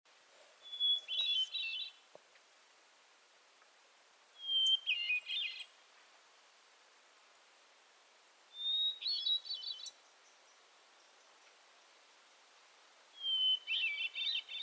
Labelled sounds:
Hermit Thrush (Catharus guttatus)
- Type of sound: song
- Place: Observatorio area, Sierra San Pedro Martir, Baja California, Mexico
- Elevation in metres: 2600
- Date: 2001-06-15
- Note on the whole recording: individual No 3, 1st cut as split